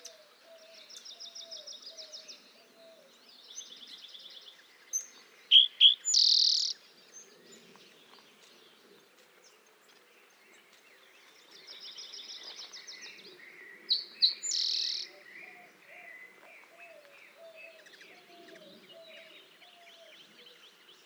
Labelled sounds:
Spotted Towhee (Pipilo maculatus)
- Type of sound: song